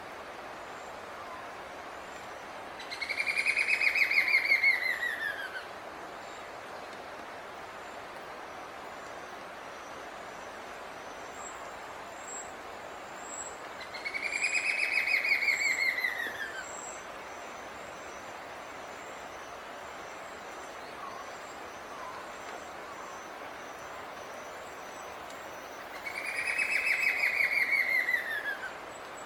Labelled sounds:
Amazonian Barred Woodcreeper (Dendrocolaptes certhia)
- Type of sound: song
- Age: adult
- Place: Parauapebas, Para, Brazil
- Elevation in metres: 440
- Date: 2018-05-12 10:45